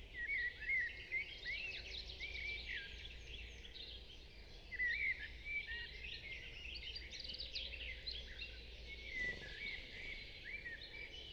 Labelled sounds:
Garden Warbler (Sylvia borin)
- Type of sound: song